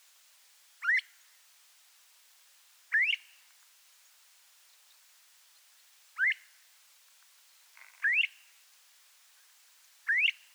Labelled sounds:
LeConte's Thrasher (Toxostoma lecontei)
- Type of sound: call